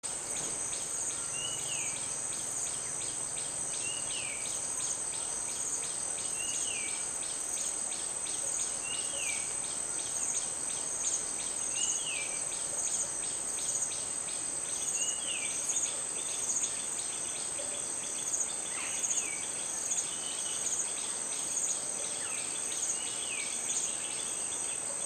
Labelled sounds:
Puff-throated Babbler (Pellorneum ruficeps)
- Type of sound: call
- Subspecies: shanense
- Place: Loikaw, Kayah, Myanmar
- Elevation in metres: 900
- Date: 2015-10-10 14:30